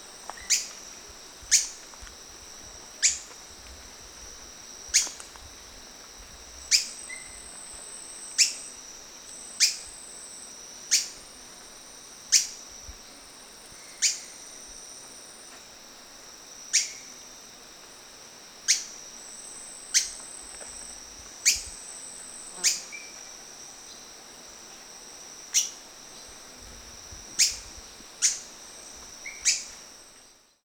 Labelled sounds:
Rufous-rumped Foliage-gleaner (Philydor erythrocercum)
- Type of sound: call